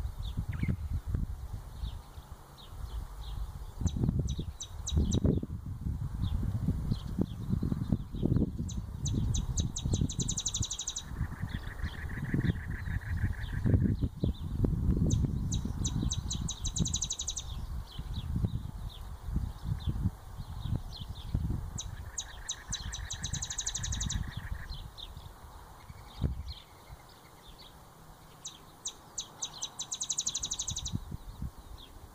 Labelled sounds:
Rufous-winged Sparrow (Peucaea carpalis)
- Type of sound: song